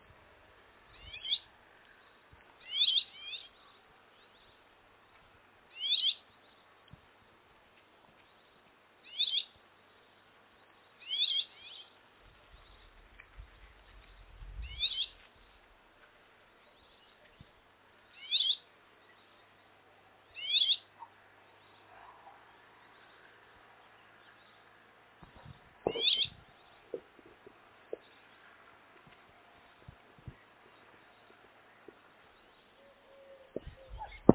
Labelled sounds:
Rock Sparrow (Petronia petronia)
- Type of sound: song
- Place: Sierra de Béjar (near Navalmoral), Salamanca, Castilla y León, Spain
- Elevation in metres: 800
- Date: 2021-07-04 10:00
- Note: Zona con grandes espacios abiertos dedicados a la ganadería y con fresnos y encinas dispersas